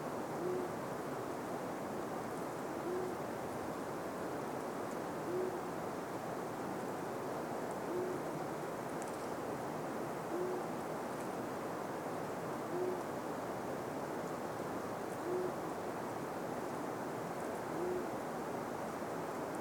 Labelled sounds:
Long-eared Owl (Asio otus)
- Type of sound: song